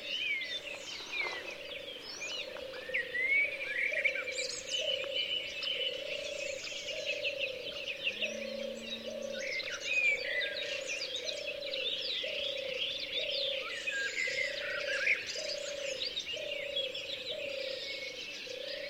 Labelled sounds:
European Turtle Dove (Streptopelia turtur)
- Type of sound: song